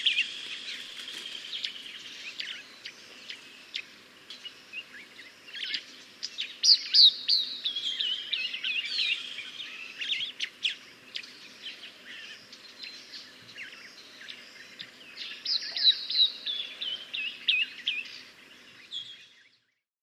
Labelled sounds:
Red-faced Cisticola (Cisticola erythrops)
- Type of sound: song